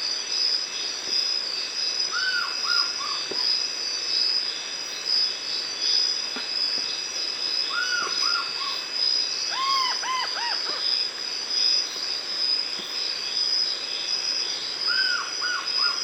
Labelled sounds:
Moluccan Owlet-nightjar (Aegotheles crinifrons)
- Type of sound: song